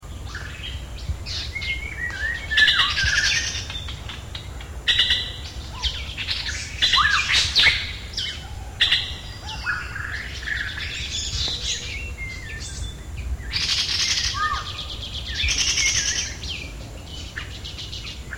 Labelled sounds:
Greater Racket-tailed Drongo (Dicrurus paradiseus)
- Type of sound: call, song
- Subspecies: brachyphorus
- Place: Borneo Rainforest Lodge, Danum Valley, Sabah, Borneo, Malaysia
- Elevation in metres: 150
- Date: 1996-12-24 10:00
- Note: Mobbing Barred-Eagleowl